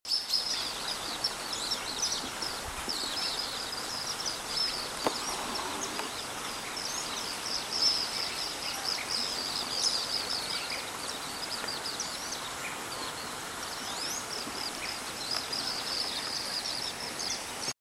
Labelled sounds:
Grey-rumped Swift (Chaetura cinereiventris)
- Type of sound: song
- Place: Ubatuba. Rancho Pica Pau, Brazil
- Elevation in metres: 20
- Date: 2010-07-22 06:00